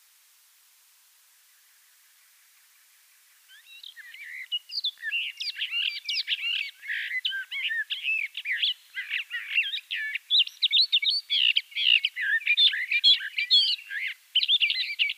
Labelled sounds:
Grey Thrasher (Toxostoma cinereum)
- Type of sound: song